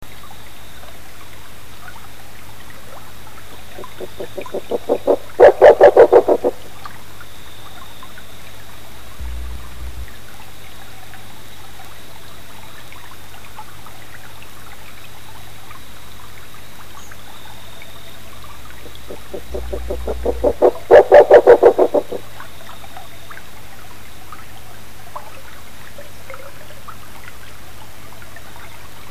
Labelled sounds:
Rusty-barred Owl (Strix hylophila)
- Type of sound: song
- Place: Mariana, Mariana, Minas Gerais, Brazil
- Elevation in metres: 1300
- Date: 2011-09-22 18:30